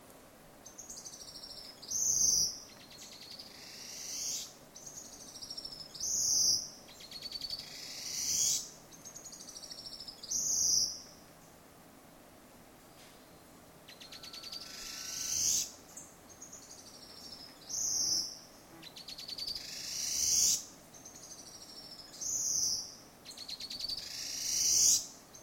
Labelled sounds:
Roraiman Warbler (Myiothlypis roraimae)
- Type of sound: song
- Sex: female, male
- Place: KM756, Troncal 10, Sierra de Lema, Bolívar, Venezuela
- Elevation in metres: 1400
- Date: 2013-02-07 10:57
- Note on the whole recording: Distance to mic. 5m (nearer bird). After self playback of song. Note rather different song of the two individuals (presumed members of pair). Both move away towards end of cut